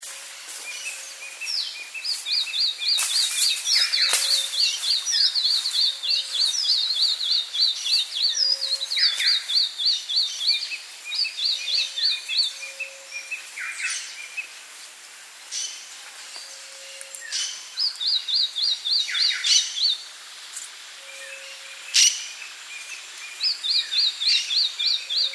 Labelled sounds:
Tropical Gnatcatcher (Polioptila plumbea)
- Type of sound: call, song
- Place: Itacoatiara, State of Amazonas, Brazil
- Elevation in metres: 10
- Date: 2015-09-17 14:00
- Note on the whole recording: Song duet in response to playback from a pair (same as in XC293842 , with male doing most of the singing) perched about 5m up in Cecropia-dominated second growth edge by field